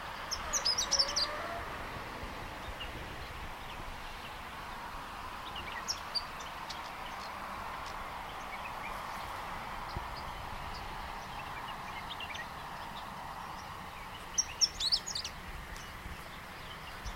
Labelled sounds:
Plain Leaf Warbler (Phylloscopus neglectus)
- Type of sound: song